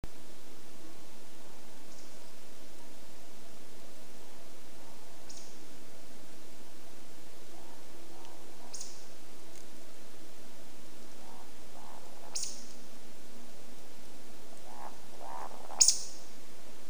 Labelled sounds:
Eurasian Woodcock (Scolopax rusticola)
- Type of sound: song
- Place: Val-de-Travers, Val-de-Travers, Neuchâtel, Switzerland
- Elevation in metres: 1100
- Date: 2017-06-11 22:00